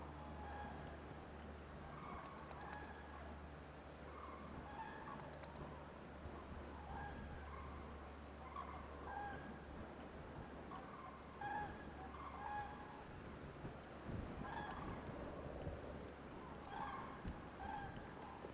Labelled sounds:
Common Crane (Grus grus)
- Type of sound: flight call
- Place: Giffaumont-Champaubert, Marne, Grand Est, France
- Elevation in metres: 140
- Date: 2022-02-05 12:00